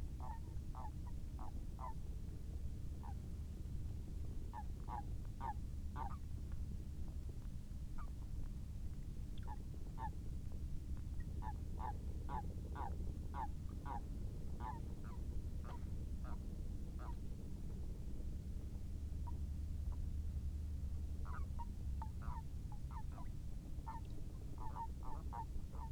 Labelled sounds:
Common Toad (Bufo bufo)
- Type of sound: advertisement call